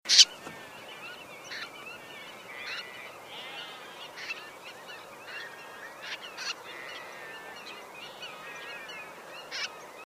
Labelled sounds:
Common Snipe (Gallinago gallinago)
- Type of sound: call
- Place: Eempolder, Netherlands
- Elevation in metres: 0
- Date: 2004-04-17 12:00